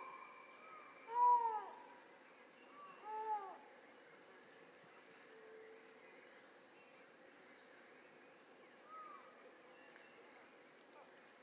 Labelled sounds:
Collared Forest Falcon (Micrastur semitorquatus)
- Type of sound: call